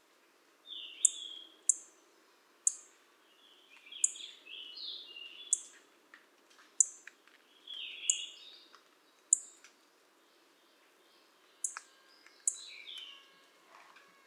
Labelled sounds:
Yellow-throated Bunting (Emberiza elegans)
- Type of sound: call